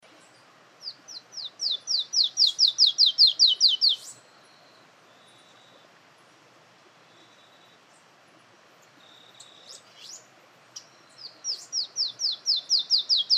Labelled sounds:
Cuzco Warbler (Myiothlypis chrysogaster)
- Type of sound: call, song
- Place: Entraz Trail, Villa Rica, Pasco, Peru
- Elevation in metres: 1450
- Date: 2009-11-22 17:30